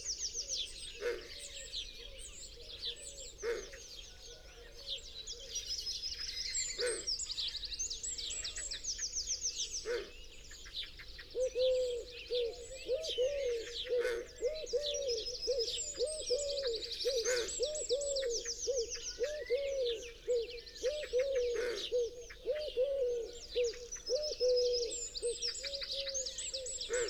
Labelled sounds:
Eurasian Collared Dove (Streptopelia decaocto)
- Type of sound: call